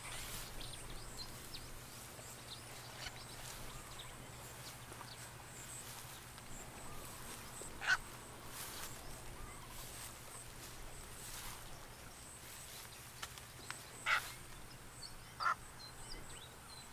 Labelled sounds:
Little Egret (Egretta garzetta)